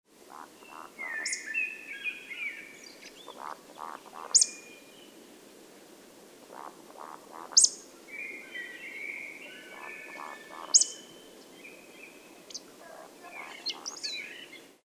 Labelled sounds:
Eurasian Woodcock (Scolopax rusticola)
- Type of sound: song
- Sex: male
- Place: Leoncin, Poland
- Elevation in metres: 90
- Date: 2015-03-28 18:40